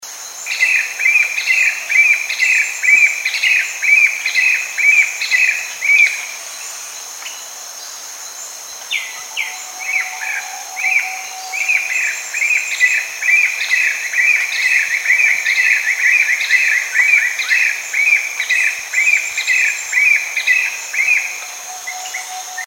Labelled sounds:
Black Nunbird (Monasa atra)
- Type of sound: song
- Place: Rio Grande, Sierra de Imataca, Bolívar, Venezuela
- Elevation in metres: 280
- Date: 2002-05-07 08:30